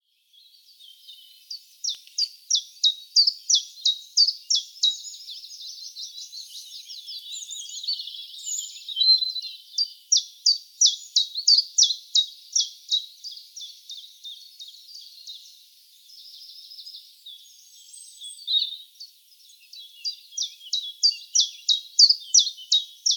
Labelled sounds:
Common Chiffchaff (Phylloscopus collybita)
- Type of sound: song
- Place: Bunnik, Bunnik, Utrecht, Netherlands
- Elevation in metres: 0
- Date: 2019-04-06 16:57
- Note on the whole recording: Audio: Olympus LS-12 Edit: Audacity: Amplify, High-Pass Filter; Noise Reduction